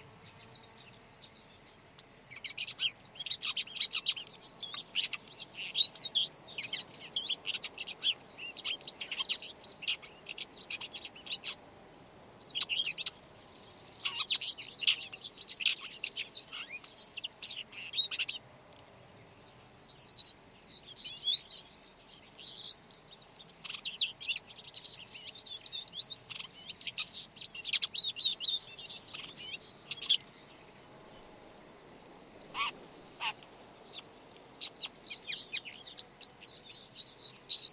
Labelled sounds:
Red-backed Shrike (Lanius collurio)